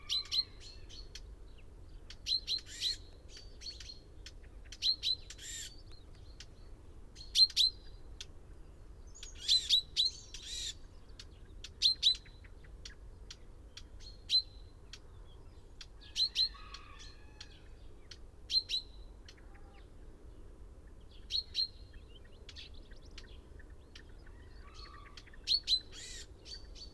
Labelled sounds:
Common Chaffinch (Fringilla coelebs)
- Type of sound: call
- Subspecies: coelebs
- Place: Ryedale District (near Malton), North Yorkshire, England, United Kingdom
- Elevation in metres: 170
- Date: 2020-09-22 07:11